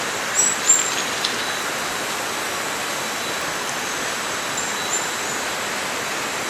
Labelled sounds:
Golden-spangled Piculet (Picumnus exilis)
- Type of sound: song
- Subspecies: pernambucensis
- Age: adult
- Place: Reserva Biológica de Pedra Talhada, Quebrangulo, Alagoas, Brazil
- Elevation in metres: 600
- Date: 2022-01-10 8:50